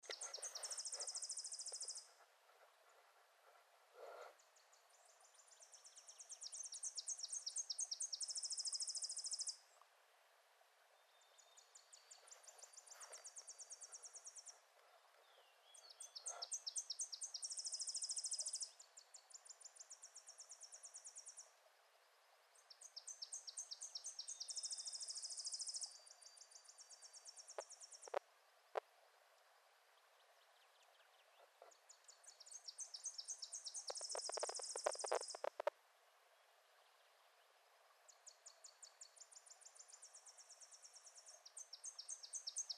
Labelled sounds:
Tennessee Warbler (Leiothlypis peregrina)
- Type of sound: song
- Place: Division No. 10, Subd. B, Division No. 10, Newfoundland and Labrador, Canada
- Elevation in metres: 70
- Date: 2015-07-02 07:20